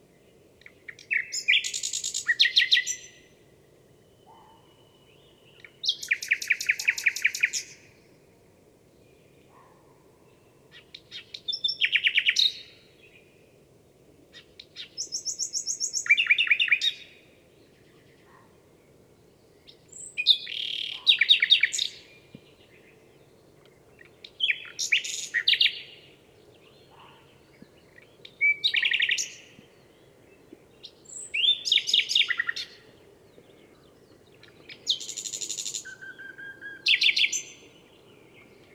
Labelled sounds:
Common Nightingale (Luscinia megarhynchos)
- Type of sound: song